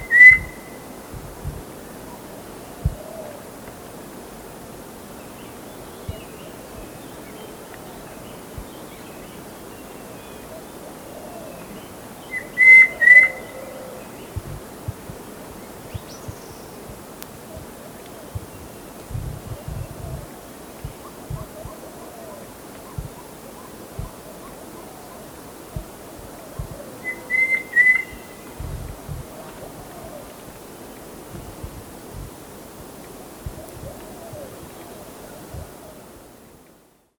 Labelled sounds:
Yellow-breasted Antpitta (Grallaria flavotincta)
- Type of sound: song